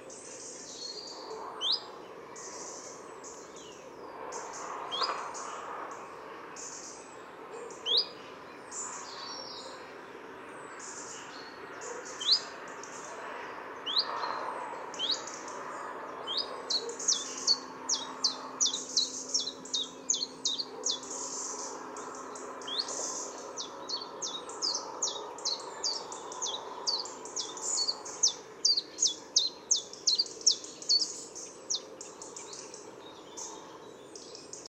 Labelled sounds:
Common Chiffchaff (Phylloscopus collybita)